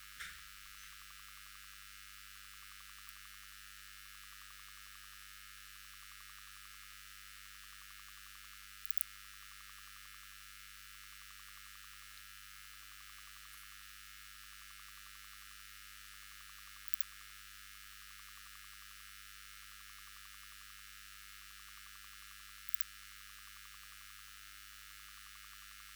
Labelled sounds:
Dodecanese Bright Bush-cricket (Poecilimon deplanatus)
- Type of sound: calling song, female song
- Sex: female, male
- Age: adult
- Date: 2005-06-02
- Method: studio recording
- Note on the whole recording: original filename: PODE0514.wav, Stereo M+W, 1 kHz HP